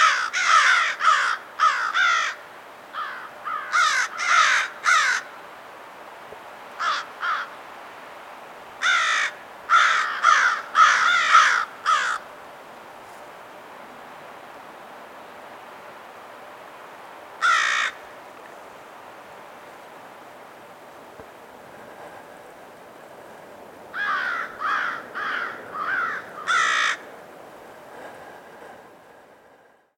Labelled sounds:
American Crow (Corvus brachyrhynchos)
- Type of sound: call